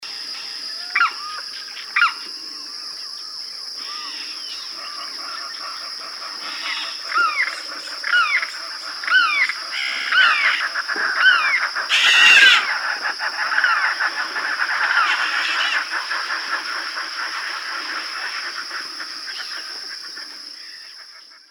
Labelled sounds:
Limpkin (Aramus guarauna)
- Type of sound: call
- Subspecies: guarauna
- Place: Aquidauana, MS. Fazenda Aguapé, Brazil
- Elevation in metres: 128
- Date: 2004-07-15 06:53